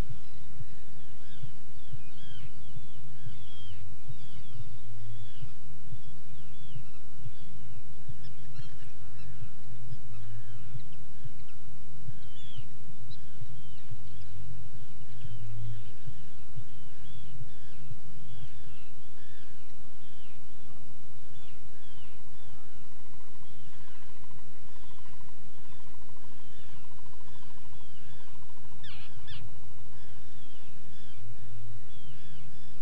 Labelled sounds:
Common Tern (Sterna hirundo)
- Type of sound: flight call